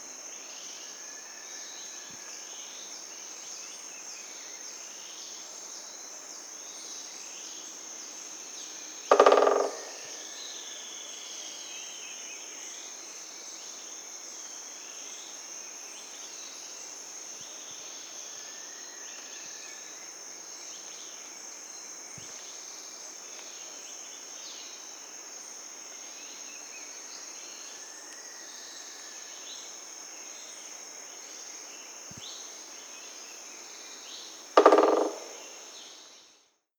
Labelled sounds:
Crimson-crested Woodpecker (Campephilus melanoleucos)
- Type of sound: drumming